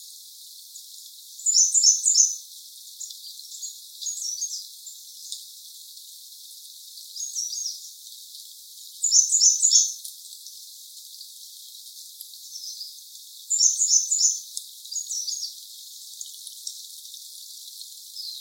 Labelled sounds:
Ashy-throated Warbler (Phylloscopus maculipennis)
- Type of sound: song